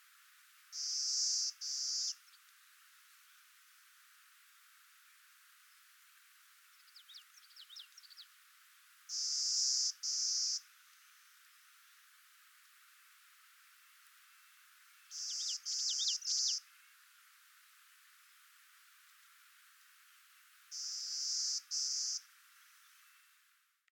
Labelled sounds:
Clay-colored Sparrow (Spizella pallida)
- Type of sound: song